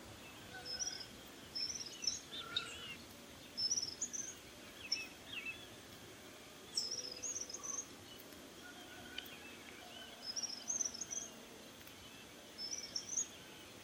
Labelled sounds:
Tropical Kingbird (Tyrannus melancholicus)
- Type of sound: song
- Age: adult
- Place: Caturaí-Goiás Rio dos peixes, Brazil
- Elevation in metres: 700
- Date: 2023-05-25 6:32
- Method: in the hand